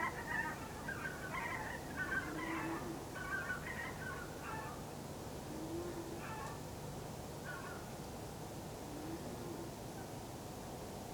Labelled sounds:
Greater White-fronted Goose (Anser albifrons)